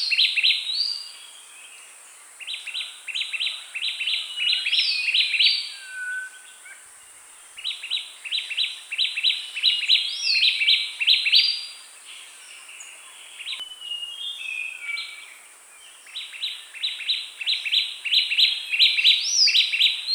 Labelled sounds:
Evergreen Forest Warbler (Bradypterus lopezi)
- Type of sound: song